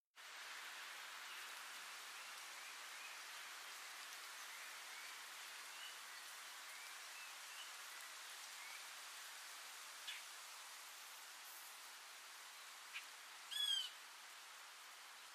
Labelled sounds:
Spot-breasted Oriole (Icterus pectoralis)
- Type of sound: call, imitation, song
- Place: Spanish River Park, FL, United States
- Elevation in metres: 10
- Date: 2015-03-27 13:00